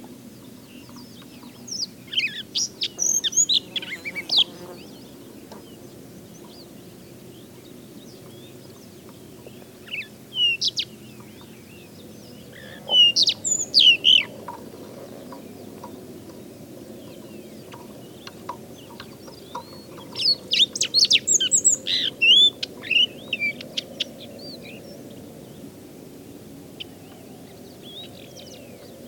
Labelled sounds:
Sabota Lark (Calendulauda sabota)
- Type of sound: song